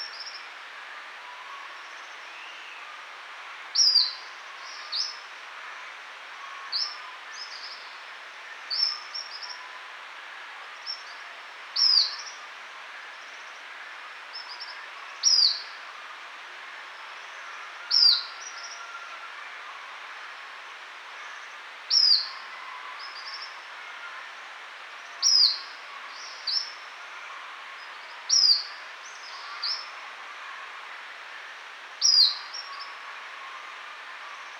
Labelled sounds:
Greenish Elaenia (Myiopagis viridicata)
- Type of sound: dawn song